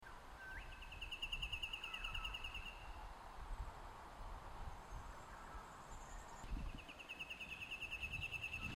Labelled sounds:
White-throated Treecreeper (Cormobates leucophaea)
- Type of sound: call
- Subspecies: leucophaea
- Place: You Yangs Regional Park, Geelong, Victoria, Australia
- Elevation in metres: 80
- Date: 2013-11-16 14:00
- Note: A bird calling unseen from forest